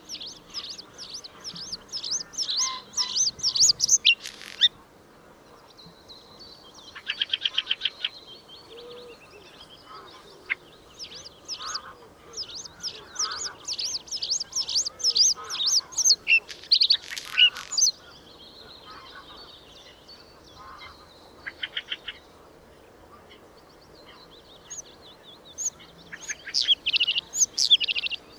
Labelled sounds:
Bluethroat (Luscinia svecica)
- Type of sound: song